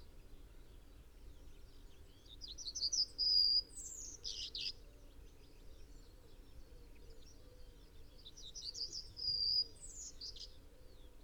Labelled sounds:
Yellowhammer (Emberiza citrinella)
- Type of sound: song